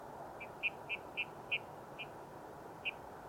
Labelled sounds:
Water Rail (Rallus aquaticus)
- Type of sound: nocturnal flight call
- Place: Viby, Aarhus Municipality, Central Denmark Region, Denmark
- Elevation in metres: 50
- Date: 2023-04-30 00:30
- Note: A water rail maybe?